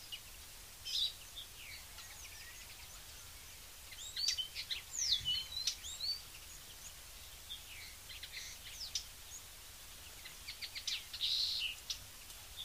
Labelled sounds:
Common Linnet (Linaria cannabina)